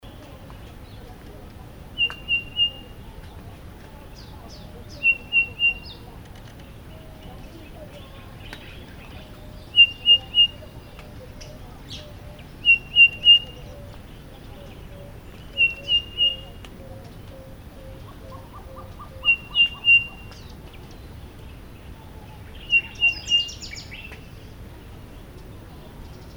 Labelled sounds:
Orange-breasted Bushshrike (Chlorophoneus sulfureopectus)
- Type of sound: song
- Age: adult
- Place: Coagri, Quinhámel, Biombo, Guinea-Bissau
- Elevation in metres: 10
- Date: 2020-01-16 09:00
- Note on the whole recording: Not sure about the time, between 8:00 and 9:00. Editing: Some amplification. Equipment: Olympus LS-12 digital recorder with internal microphone